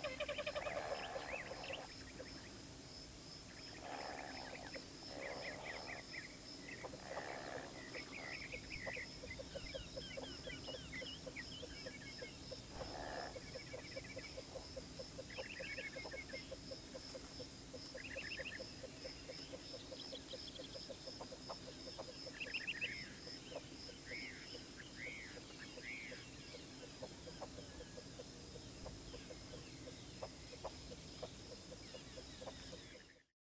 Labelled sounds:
Lesser Nighthawk (Chordeiles acutipennis)